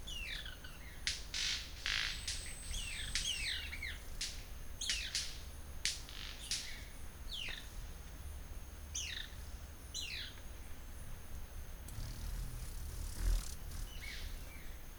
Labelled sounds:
Golden-collared Manakin (Manacus vitellinus)